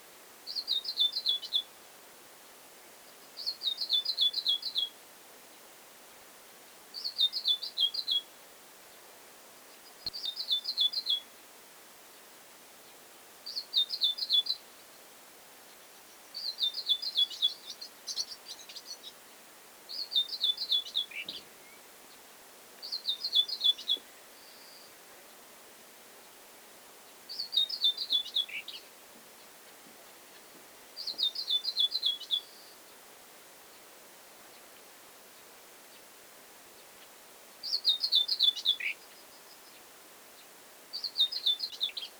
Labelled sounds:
Common Whitethroat (Curruca communis)
- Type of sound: song